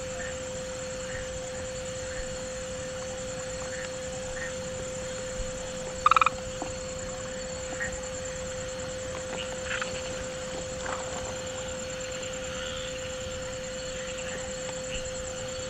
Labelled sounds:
Dotted Treefrog (Boana punctata)